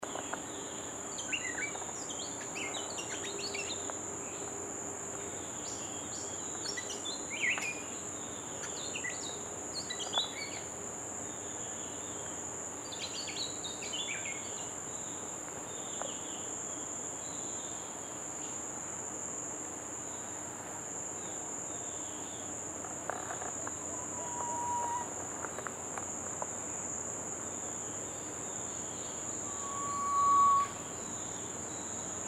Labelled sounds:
Palau Bush Warbler (Horornis annae)
- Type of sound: song
- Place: Ngarmeduu Bay Conservation Area, Koror, Palau
- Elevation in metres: 10
- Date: 2002-02-03 09:15